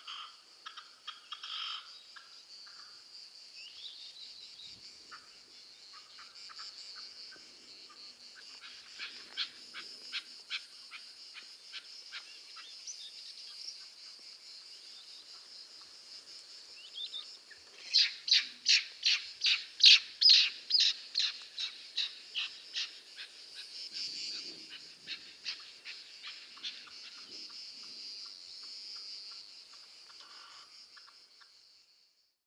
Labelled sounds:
Red-legged Partridge (Alectoris rufa)